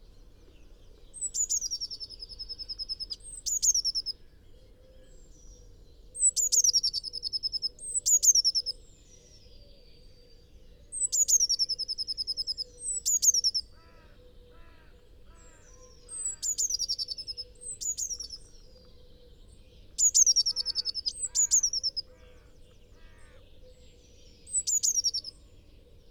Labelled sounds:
Eurasian Blue Tit (Cyanistes caeruleus)